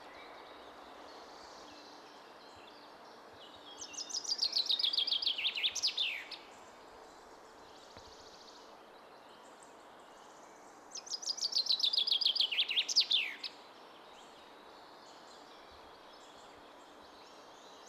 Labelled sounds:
Common Chaffinch (Fringilla coelebs)